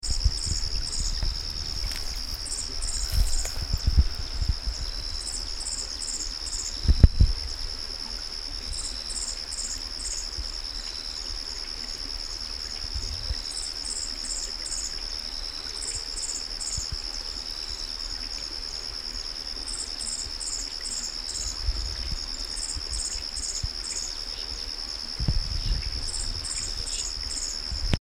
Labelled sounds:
Glittering-bellied Emerald (Chlorostilbon lucidus)
- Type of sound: call
- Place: Iporá, State of Goiás, Brazil
- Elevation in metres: 600
- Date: 2013-05-18 06:37
- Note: This specimen was recorded in the edge of a riparian forest at Fazenda Macaco. This record is for the studies of Mateus França de Souza, a master student from UEG-RENAC